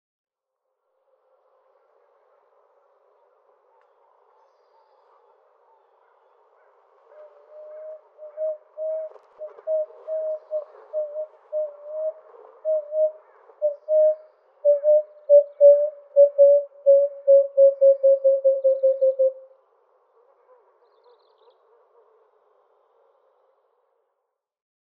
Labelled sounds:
Emerald-spotted Wood Dove (Turtur chalcospilos)
- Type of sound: song
- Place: Sof Omar, Ethiopia
- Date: 2015-12-11 9:30